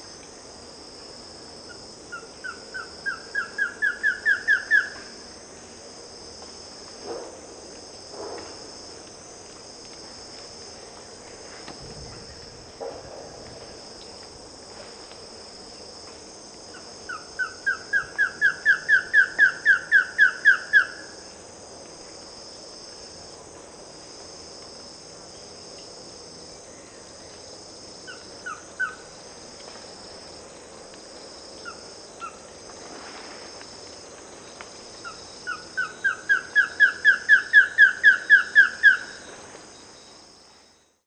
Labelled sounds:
Buff-throated Woodcreeper (Xiphorhynchus guttatus)
- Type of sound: song